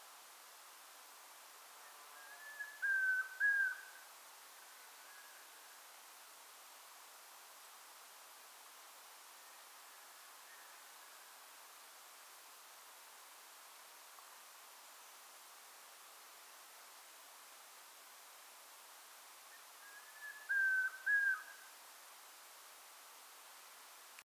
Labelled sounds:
Chestnut-crowned Antpitta (Grallaria ruficapilla)
- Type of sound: song